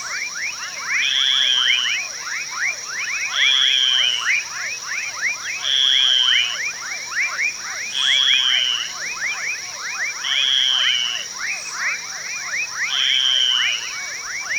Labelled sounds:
Ocellated Crake (Micropygia schomburgkii)
- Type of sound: song